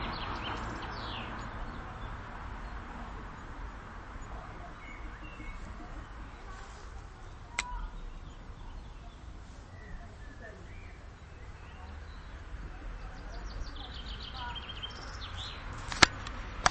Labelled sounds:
Common Chaffinch (Fringilla coelebs)
- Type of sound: song
- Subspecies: coelebs
- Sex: male
- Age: adult
- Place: Gmina Kęty (near Kęty), Powiat oświęcimski, Małopolskie, Poland
- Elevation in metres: 280
- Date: 2021-05-21 18:20